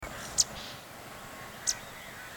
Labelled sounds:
Paddyfield Pipit (Anthus rufulus)
- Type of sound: call
- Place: Baga Fields, Goa, India
- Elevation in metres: 3
- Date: 2010-01-08